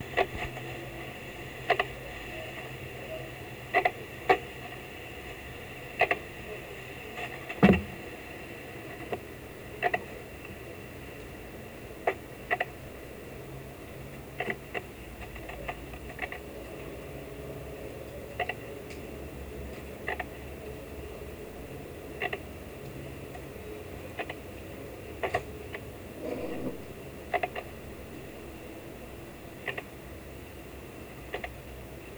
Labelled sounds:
Poecilimon bilgeri
- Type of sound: calling song, female song
- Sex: female, male
- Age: adult
- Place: Antalya, Perge (ca. 15 km nö Antalya) (30° 51' E, 36° 58' N), coll. K.-G. Heller, location: loc_HEL00020, Turkey
- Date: 2000-06-01 19:30
- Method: studio recording
- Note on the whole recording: original filename: POBI0004.wav, b: nur eine leise Antwort auf ein Männchen